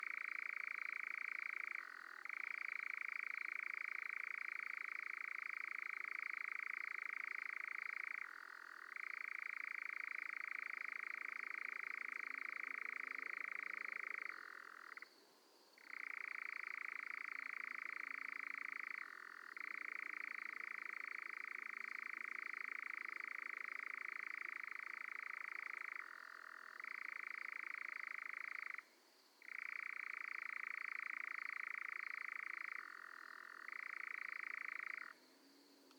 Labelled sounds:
European Nightjar (Caprimulgus europaeus)
- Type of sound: song
- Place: Fermanville, Manche, Normandie, France
- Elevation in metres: 70
- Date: 2020-05-08 22:30